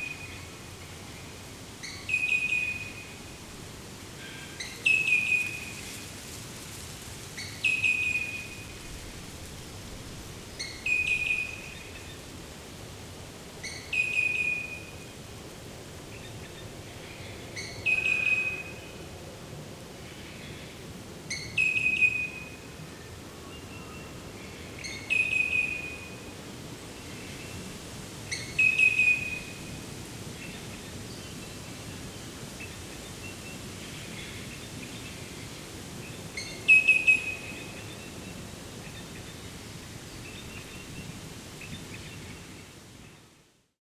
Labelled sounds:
Crimson Rosella (Platycercus elegans)
- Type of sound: call